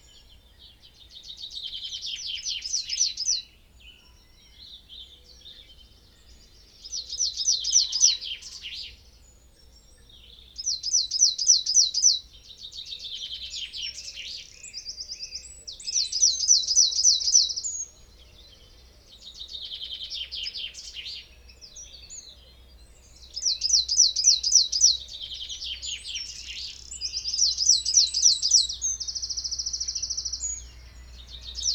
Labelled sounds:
Coal Tit (Periparus ater)
- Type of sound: call